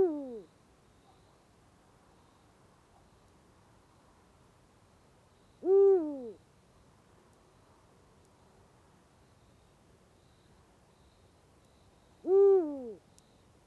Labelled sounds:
Eurasian Eagle-Owl (Bubo bubo)
- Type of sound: song